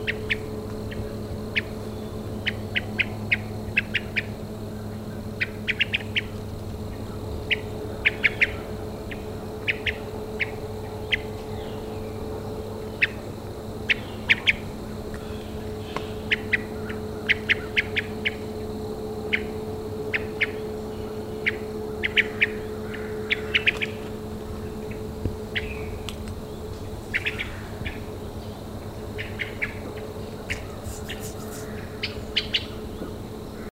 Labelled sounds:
Hermit Thrush (Catharus guttatus)
- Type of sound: call